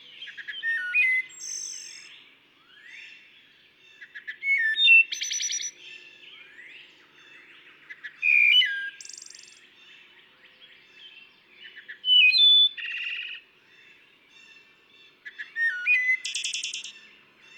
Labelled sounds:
Wood Thrush (Hylocichla mustelina)
- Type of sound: dawn song